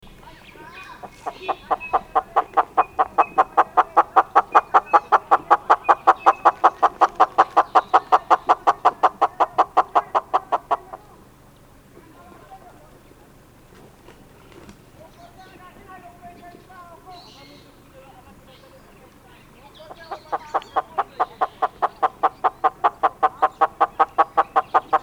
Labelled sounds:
Eastern Yellow-billed Hornbill (Tockus flavirostris)
- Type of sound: call
- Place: Afar Plains, Ethiopia
- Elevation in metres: 950
- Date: 2014-12-22 08:00
- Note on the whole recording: natural vocalization; calls from one of a pair perched high in a tall tree in fairly open riparian forest surrounded by open, dry plains